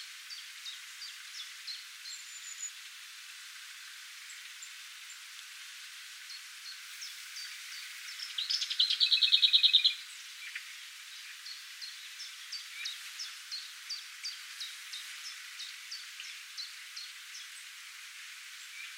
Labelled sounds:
Lesser Whitethroat (Curruca curruca)
- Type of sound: song